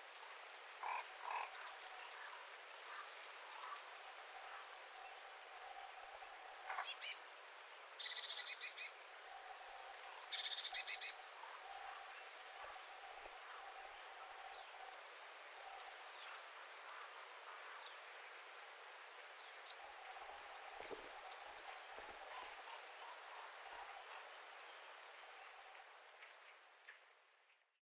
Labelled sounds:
Yellowhammer (Emberiza citrinella)
- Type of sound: song